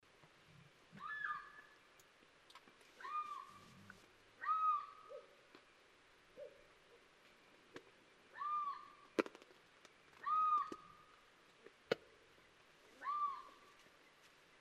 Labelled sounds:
Mottled Owl (Strix virgata)
- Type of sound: call
- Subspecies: centralis
- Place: Canada Honda, near El Triunfo, Chiapas, Mexico
- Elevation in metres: 1400
- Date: 2015-03-26 03:30
- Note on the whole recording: The deeper woofs sound like Mottled Owl to me, but as Guillermo Funes helpfully pointed out in a discussion, Cacomistle (a ringtail type of mammal, Bassariscus sumichrasti) is audible--the louder, higher-pitched calls